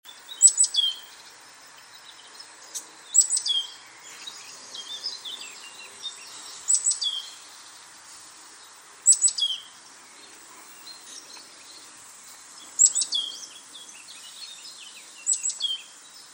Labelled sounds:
Great Tit (Parus major)
- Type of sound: aberrant, call
- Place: Genneper Parken, Eindhoven, Noord-Brabant, Netherlands
- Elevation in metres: 20
- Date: 2018-05-13 10:59